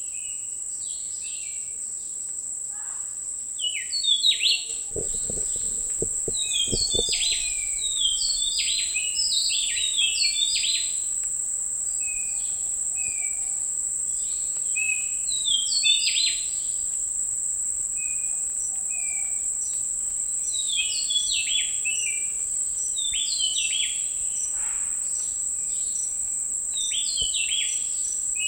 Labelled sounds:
Rufous-breasted Wren (Pheugopedius rutilus)
- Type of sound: song